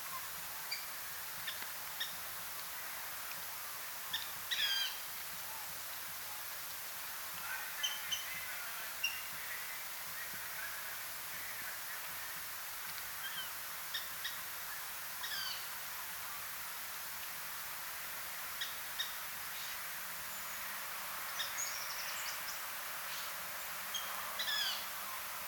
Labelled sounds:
Water Rail (Rallus aquaticus)
- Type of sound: call